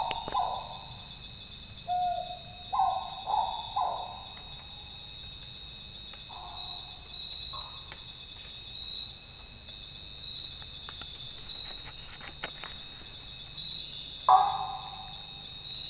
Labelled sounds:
Luzon Hawk-Owl (Ninox philippensis)
- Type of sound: song
- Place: Sibaliw Research Station Panay, Philippines
- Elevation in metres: 800
- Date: 2017-03-13 20:00